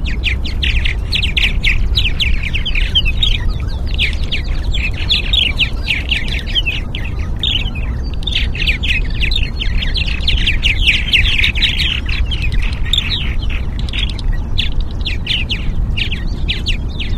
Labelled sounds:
Purple Martin (Progne subis)